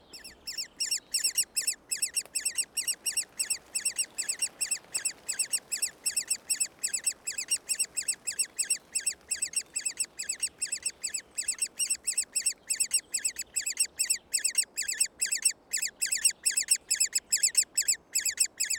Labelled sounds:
Great Spotted Woodpecker (Dendrocopos major)
- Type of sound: begging call, call, hatchling or nestling
- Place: Schoorl, Bergen, Noord-Holland, Netherlands
- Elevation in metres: 10
- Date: 2021-05-28 10:00